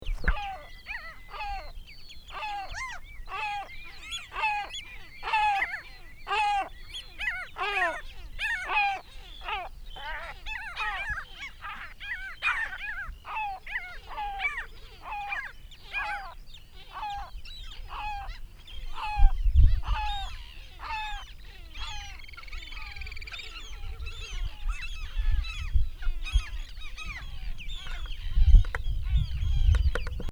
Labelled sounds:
Parasitic Jaeger (Stercorarius parasiticus)
- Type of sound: flight call
- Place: Shetland Islands, Scotland, United Kingdom
- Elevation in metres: 30
- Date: 2019-05-24 11:00
- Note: Calls from pair on territory mobbing Great Black-backed Gull (also calling)